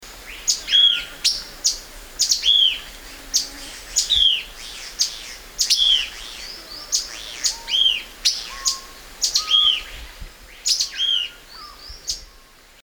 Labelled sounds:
Black-throated Antbird (Myrmophylax atrothorax)
- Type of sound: call, song
- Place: Bolpebra, Nicolas Suarez, Pando Department, Bolivia
- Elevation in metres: 280
- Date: 2019-08-17 09:43
- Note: in canopy in large scrub in flooded area